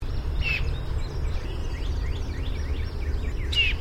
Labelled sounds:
Baltimore Oriole (Icterus galbula)
- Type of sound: call
- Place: United States Flat Iron Lake Preserve, Oakfield, Kent County, Michigan, United States
- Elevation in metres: 250
- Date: 2012-06-29 08:44